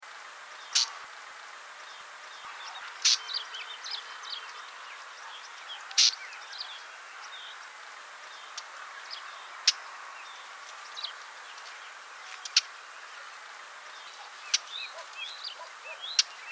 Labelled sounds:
Paddyfield Warbler (Acrocephalus agricola)
- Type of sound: call
- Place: above Deshadan Hotel, Munnar, Pallivasal, Idukki, Kerala, India
- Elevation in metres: 1700
- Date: 2016-02-05 08:17